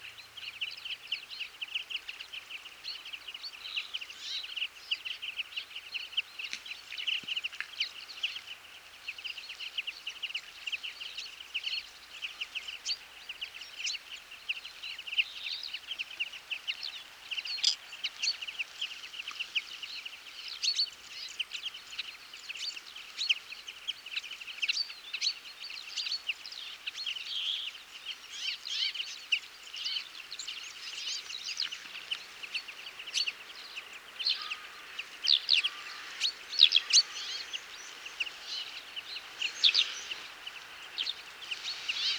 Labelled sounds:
Brambling (Fringilla montifringilla)
- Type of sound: flight call, song, song note in flight
- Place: Arrondissement de Quimper (near Cléden-Cap-Sizun), Finistere, Brittany, France
- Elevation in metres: 40
- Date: 2023-11-07 08:30